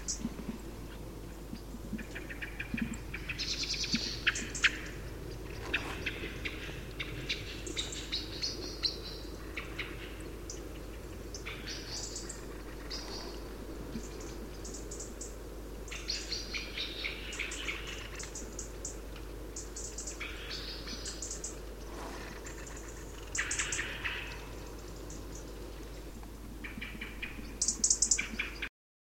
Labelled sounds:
Common Blackbird (Turdus merula)